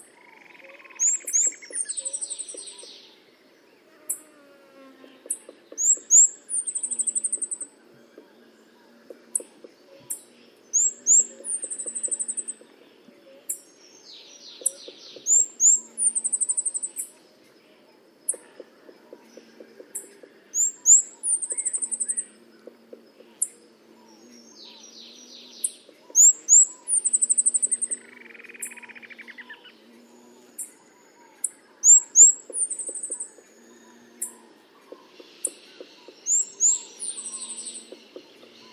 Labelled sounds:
Sao Francisco Sparrow (Arremon franciscanus)